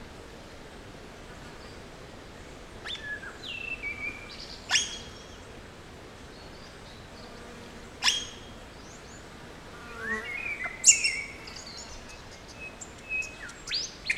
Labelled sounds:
Crimson Rosella (Platycercus elegans)
- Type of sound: call
- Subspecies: fleurieuensis
- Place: Deep Creek, Yankalilla, South Australia, Australia
- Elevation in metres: 170
- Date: 2021-11-27 18:00